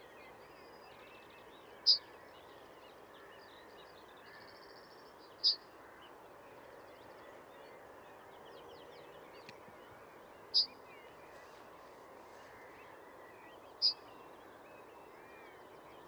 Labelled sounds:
Yellowhammer (Emberiza citrinella)
- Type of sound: call